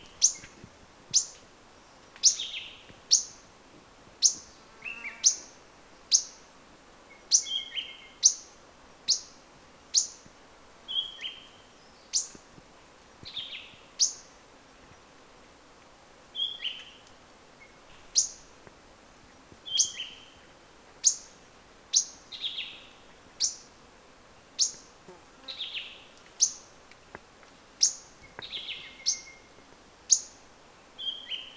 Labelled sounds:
Chestnut-headed Tesia (Cettia castaneocoronata)
- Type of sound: call
- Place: KM21 Ridge Trail, Doi Angkhang, Chiang Mai, Thailand
- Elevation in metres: 1600
- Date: 2014-02-28 16:00
- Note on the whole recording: One on densely vegetated forest floor, on slope with bamboo. Below km 21, northeast of Ban Luang, at 1750m